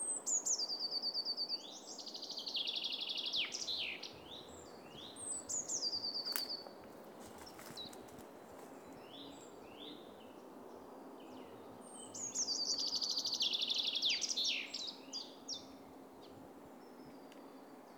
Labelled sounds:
Common Chaffinch (Fringilla coelebs)
- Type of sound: song